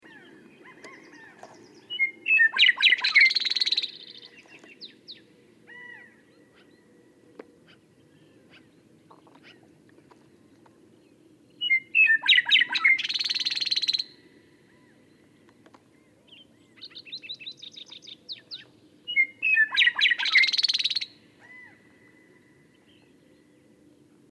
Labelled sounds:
Western Meadowlark (Sturnella neglecta)
- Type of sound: duet, song
- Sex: female, male
- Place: Sand Creek Rd, Colusa County, California, United States
- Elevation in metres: 170
- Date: 2024-04-25 06:46
- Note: Probably same individuals as in earlier recording, typical duet with female rattle overlapping with male's song at the end